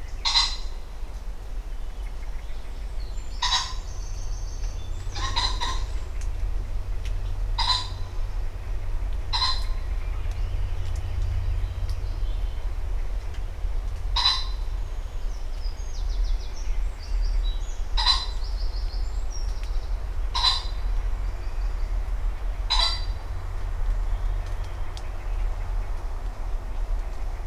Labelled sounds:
Common Pheasant (Phasianus colchicus)
- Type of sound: call